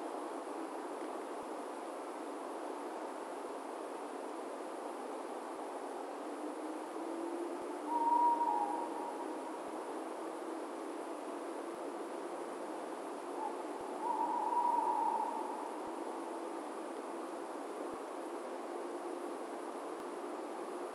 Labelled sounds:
Tawny Owl (Strix aluco)